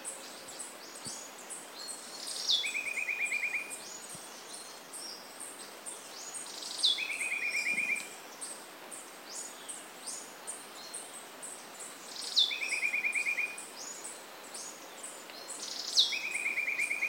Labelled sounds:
White-breasted Wood Wren (Henicorhina leucosticta)
- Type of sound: song